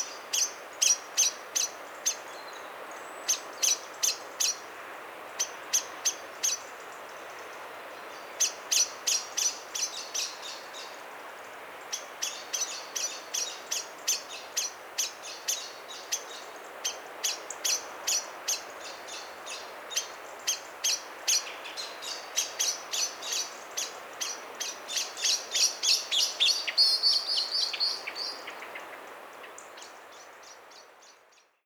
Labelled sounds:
Common Blackbird (Turdus merula)